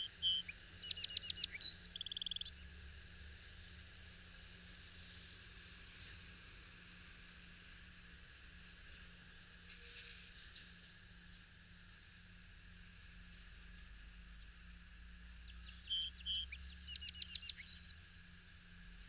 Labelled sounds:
Song Sparrow (Melospiza melodia)
- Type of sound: song